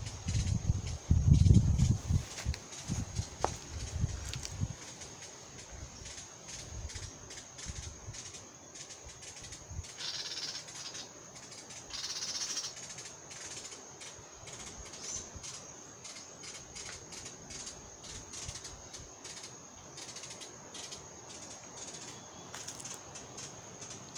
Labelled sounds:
Bay Wren (Cantorchilus nigricapillus)
- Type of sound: call